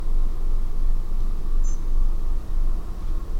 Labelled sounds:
Spotted Flycatcher (Muscicapa striata)
- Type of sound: nocturnal flight call
- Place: Rosslare Harbour, Wexford, County Wexford, Ireland
- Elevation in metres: 20
- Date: 2022-08-27 00:30